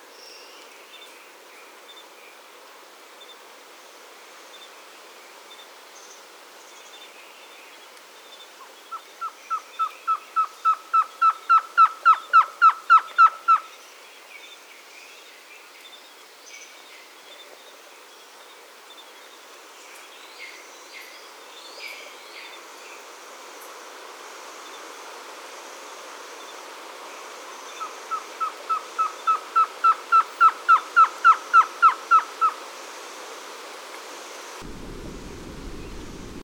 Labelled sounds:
Surucua Trogon (Trogon surrucura)
- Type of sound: song